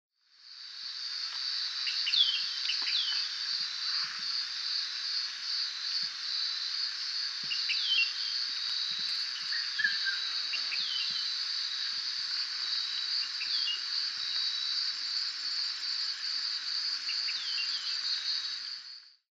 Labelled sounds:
Kurrichane Thrush (Turdus libonyana)